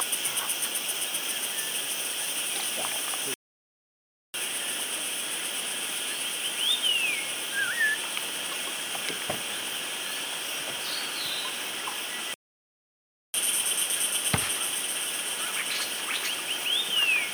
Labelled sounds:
Rusty Laughingthrush (Pterorhinus poecilorhynchus)
- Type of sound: call